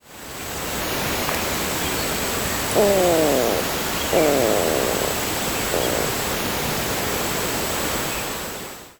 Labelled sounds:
Water Rail (Rallus aquaticus)
- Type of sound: call
- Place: Marjal dels Moros (Sagunt), Valencia, Comunidad Valenciana, Spain
- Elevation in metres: 0
- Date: 2020-06-30 10:33